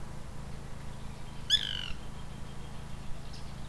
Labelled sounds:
White Woodpecker (Melanerpes candidus)
- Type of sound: call
- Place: Victoria, Entre Ríos, Argentina
- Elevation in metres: 10
- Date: 2022-07-19 12:30